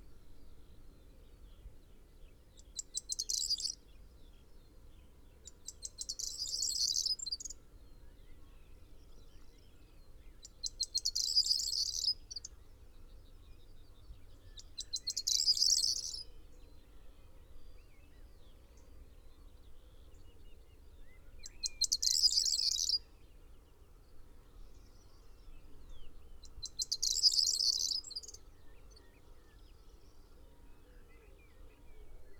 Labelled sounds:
Corn Bunting (Emberiza calandra)
- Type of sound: song